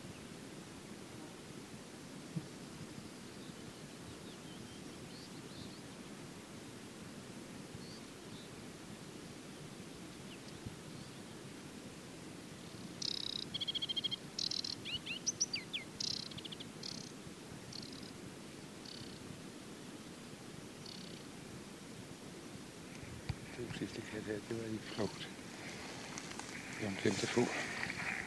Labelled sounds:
Aquatic Warbler (Acrocephalus paludicola)
- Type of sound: song